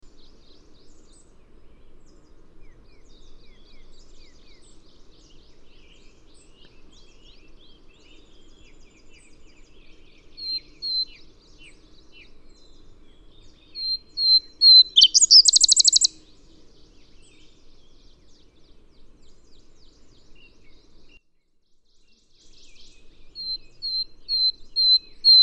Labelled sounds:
Indian Blue Robin (Larvivora brunnea)
- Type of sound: song
- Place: Shogran, Pakistan
- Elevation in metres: 2730
- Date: 1998-05-30